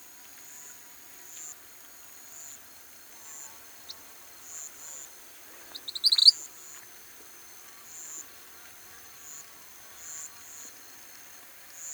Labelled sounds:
Grey Kingbird (Tyrannus dominicensis)
- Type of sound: call